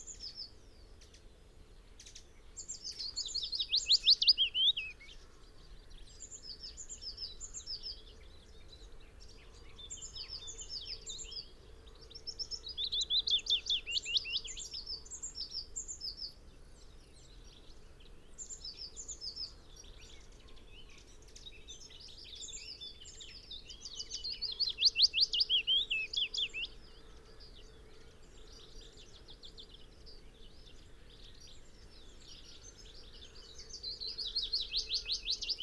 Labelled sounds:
Willow Warbler (Phylloscopus trochilus)
- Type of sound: song
- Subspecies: trochilus
- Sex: male
- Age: adult
- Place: Ryedale District (near West Lutton), North Yorkshire, England, United Kingdom
- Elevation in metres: 90
- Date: 0202-05-07 07:31